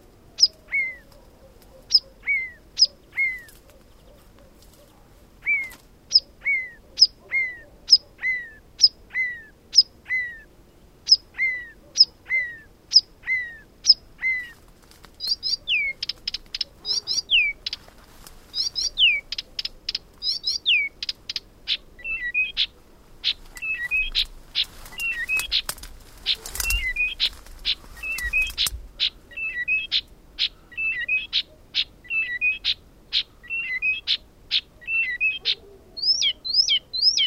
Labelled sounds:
Blyth's Reed Warbler (Acrocephalus dumetorum)
- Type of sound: song